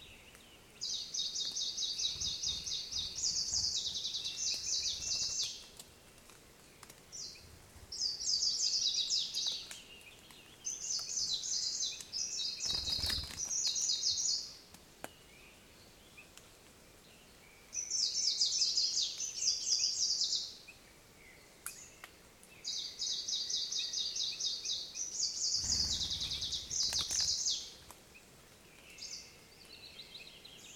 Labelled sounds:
Greenish Warbler (Phylloscopus trochiloides)
- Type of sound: song